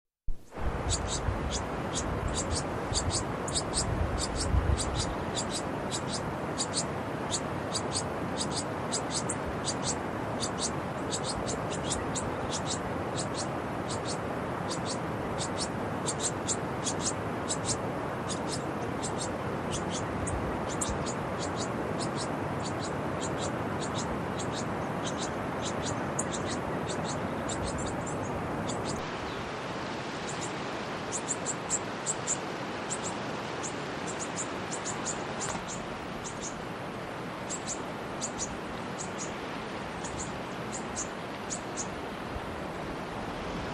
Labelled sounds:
Plain-tailed Warbling Finch (Microspingus alticola)
- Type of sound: call
- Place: Huascaran National Park, nr Yungay, Peru
- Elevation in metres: 3850
- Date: 2006-03-06